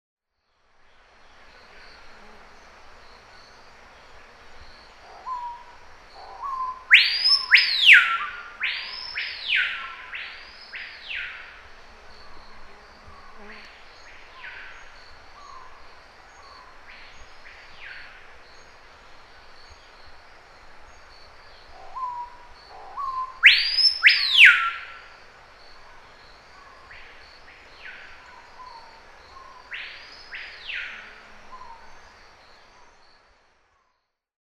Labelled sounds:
Screaming Piha (Lipaugus vociferans)
- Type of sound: song
- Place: Carajás, Aguas Claras area, Pará, Brazil
- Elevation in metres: 320
- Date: 2015-07-14 15:00